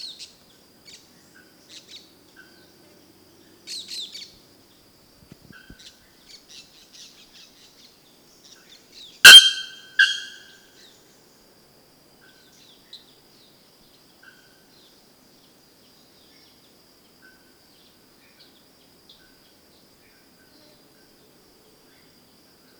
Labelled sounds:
Bare-throated Bellbird (Procnias nudicollis)